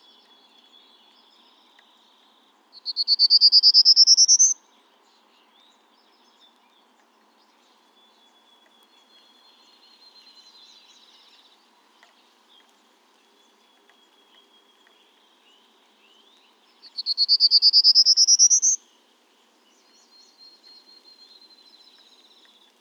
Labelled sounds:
Prairie Warbler (Setophaga discolor)
- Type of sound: song